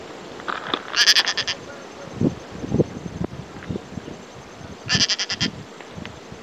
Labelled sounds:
Snail Kite (Rostrhamus sociabilis)
- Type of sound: call
- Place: Duran 5 km east of, Guayas, Ecuador
- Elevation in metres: 30
- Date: 2011-08-18 10:45